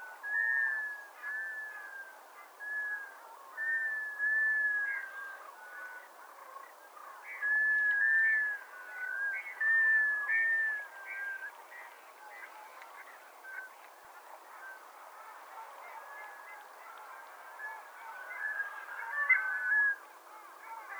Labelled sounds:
Black Scoter (Melanitta americana)
- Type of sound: call